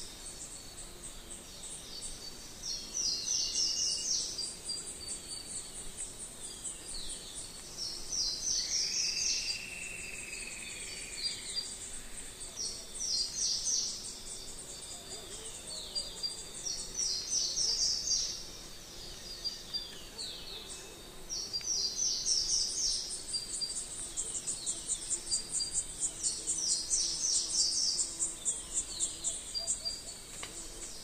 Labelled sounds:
Slate-throated Whitestart (Myioborus miniatus)
- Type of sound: song